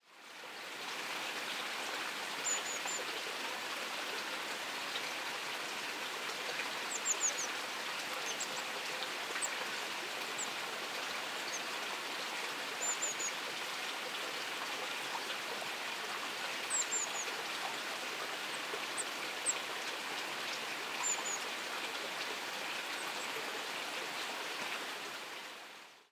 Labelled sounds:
Eurasian Blue Tit (Cyanistes caeruleus)
- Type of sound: call
- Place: Gemeinde Schlins (near Schlins), Feldkirch, Vorarlberg, Austria
- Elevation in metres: 550
- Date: 2021-12-23 14:00